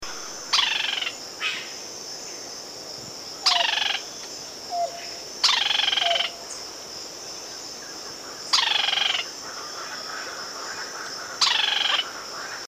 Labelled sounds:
Cabanis's Spinetail (Synallaxis cabanisi)
- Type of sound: alarm calls?
- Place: Amazonia Lodge, Alto Madre de Dios, Peru
- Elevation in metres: 500
- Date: 2004-08-25
- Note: Unusual vocalization, could be alarm calls